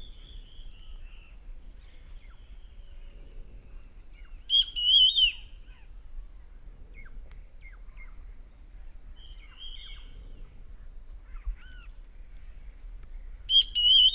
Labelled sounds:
Stripe-backed Antbird (Myrmorchilus strigilatus)